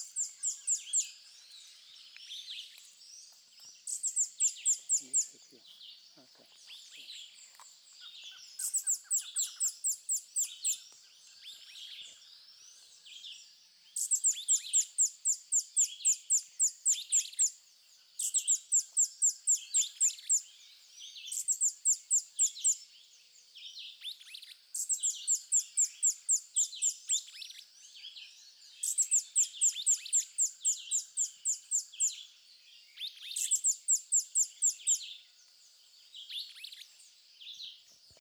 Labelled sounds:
White-chinned Sapphire (Chlorestes cyanus)
- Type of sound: song